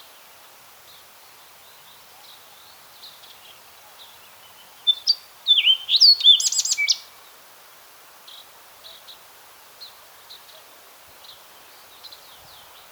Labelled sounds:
Thick-billed Fox Sparrow (Passerella megarhyncha)
- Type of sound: song